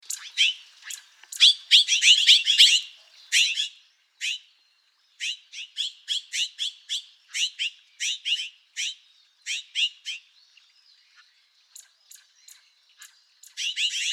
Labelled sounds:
Mexican Jay (Aphelocoma wollweberi)
- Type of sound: alarm call
- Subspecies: arizonae
- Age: adult
- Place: Portal, Arizona, United States
- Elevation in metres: 1400
- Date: 2022-05-22 12:36
- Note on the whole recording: alarm calls of a flock looking down on a Western Diamondback Rattlesnake